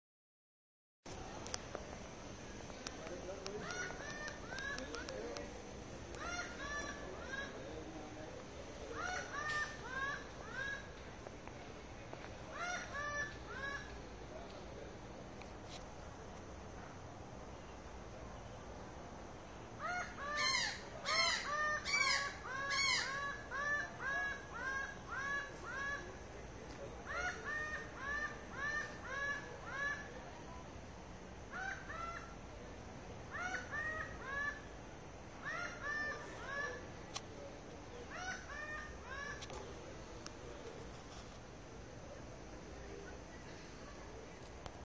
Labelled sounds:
Laughing Falcon (Herpetotheres cachinnans)
- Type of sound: call
- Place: Heroica Cárdenas, Cárdenas Municipality, Tabasco, Mexico
- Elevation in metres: 30
- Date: 2014-06-24 04:00